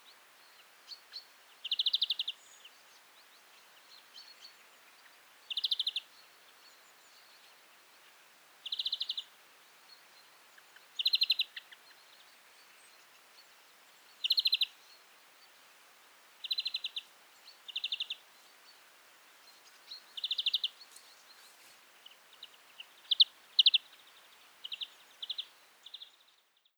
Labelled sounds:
European Greenfinch (Chloris chloris)
- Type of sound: call